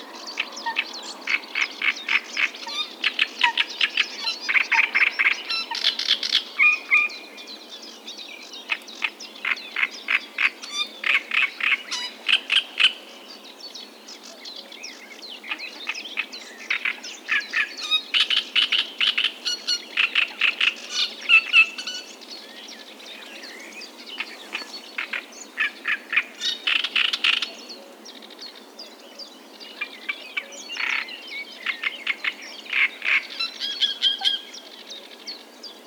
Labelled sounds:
Great Reed Warbler (Acrocephalus arundinaceus)
- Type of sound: song